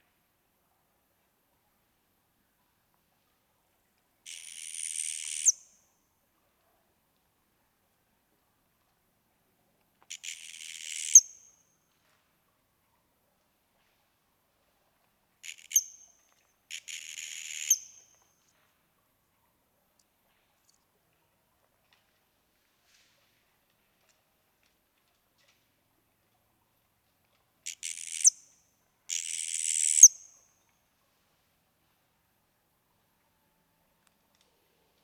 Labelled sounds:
Greater Sooty Owl (Tyto tenebricosa)
- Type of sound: call